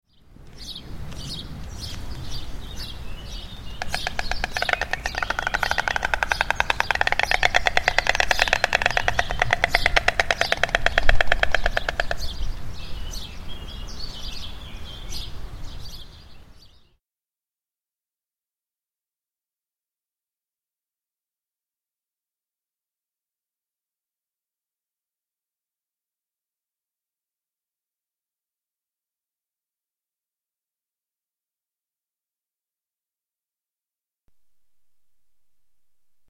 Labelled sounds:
White Stork (Ciconia ciconia)
- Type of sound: bill-clattering, drumming
- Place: Mazères, Ariege, Midi-Pyrénées, France
- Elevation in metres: 220
- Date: 2011-07-12 12:21
- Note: No filtering